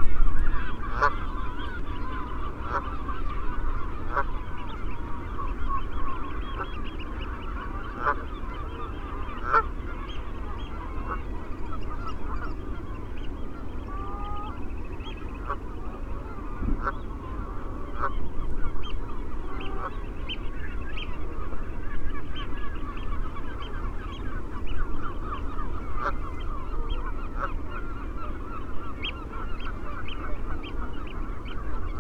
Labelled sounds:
Canada Goose (Branta canadensis)
- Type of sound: call